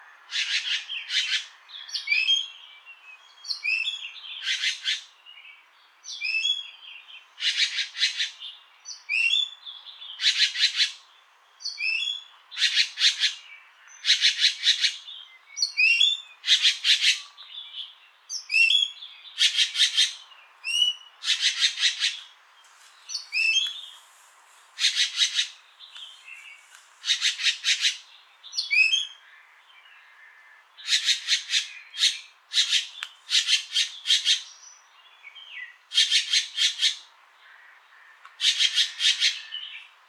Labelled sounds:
Red-billed Blue Magpie (Urocissa erythroryncha)
- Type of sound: call
- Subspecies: erythroryncha
- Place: Tung Lung Chau, off Clearwater Bay peninsula, Hong Kong, China
- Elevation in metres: 160
- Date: 2020-11-26 09:00
- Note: Tall dense shrub. 8dB NR, 24dB HP 1kHz